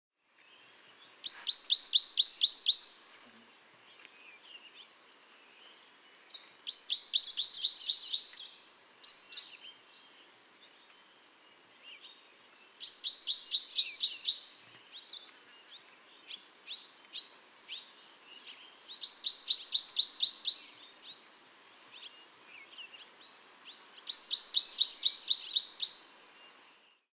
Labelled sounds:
Cabanis's Bunting (Emberiza cabanisi)
- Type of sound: song
- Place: Zambian Guesthouse, Nyika NP, Zambia
- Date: 2017-12-09 11:00